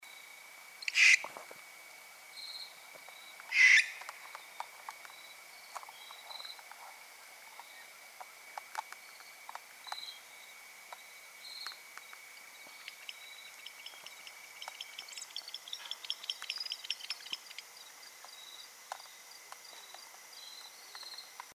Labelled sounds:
American Barn Owl (Tyto furcata)
- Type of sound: call
- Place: Edinburg, Hidalgo, Texas, United States
- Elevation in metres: 20
- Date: 2013-11-15 00:00
- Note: Response to playback from a pair (same as in XC154980) in Prosopis brushland with open grassy understory. In response to playback, both birds circled over my head, then moved back out of view where they, I presume, perched and gave the metallic clinking vocalization while interacting. Rasps were given in flight. Moon was 2/3 full and waxing, giving off much light. Lots of vocalizations from night birds this night